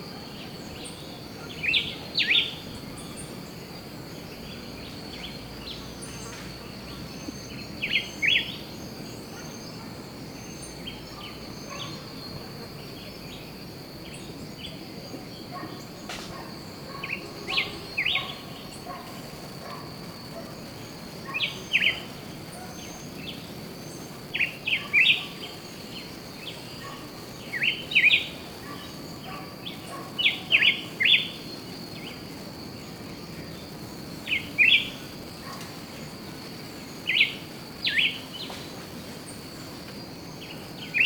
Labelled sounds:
Black-whiskered Vireo (Vireo altiloquus)
- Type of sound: song